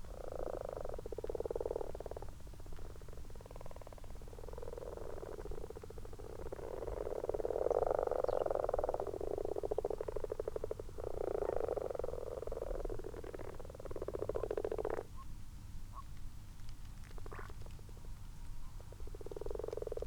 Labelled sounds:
Common Frog (Rana temporaria)
- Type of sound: advertisement call